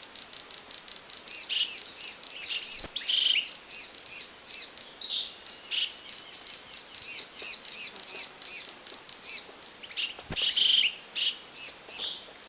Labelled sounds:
Olive-backed Euphonia (Euphonia gouldi)
- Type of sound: song